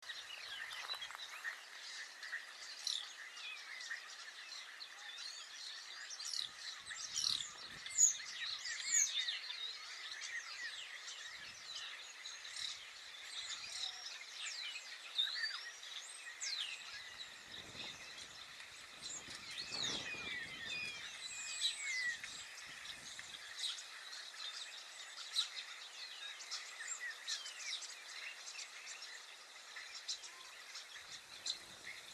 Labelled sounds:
Spotless Starling (Sturnus unicolor)
- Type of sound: call, song
- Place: Peredo da Bemposta, Mogadouro, Bragança, Portugal
- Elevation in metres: 700
- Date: 2018-10-06 11:38